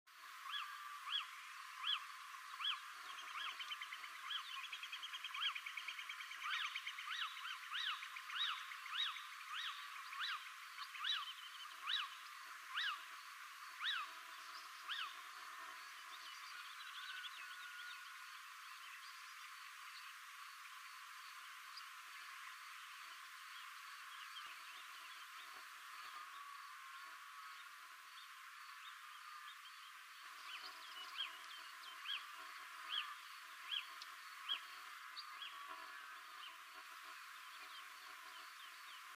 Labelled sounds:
Little Owl (Athene noctua)
- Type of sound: call
- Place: ruta del agua, guillena, sevilla, andalucía, Spain
- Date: 2015-09-14
- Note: Dos individuos llamándose al amanecer. El ecosistema consiste en un sendero cerca de un río que desemboca en un pantano, en uno de los tramos hay una vía de tren avandonada con un túnel que atraviesa una montaña. El suelo es naturalmente escarpado y la vegetación consiste en un bosque de quercíneas y pinos con un espeso sustrato de matorral